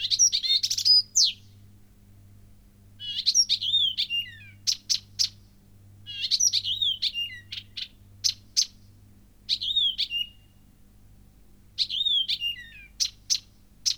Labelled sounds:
Blyth's Reed Warbler (Acrocephalus dumetorum)